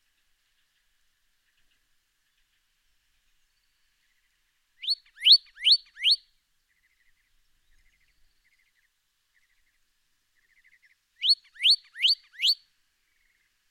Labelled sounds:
Pyrrhuloxia (Cardinalis sinuatus)
- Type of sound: song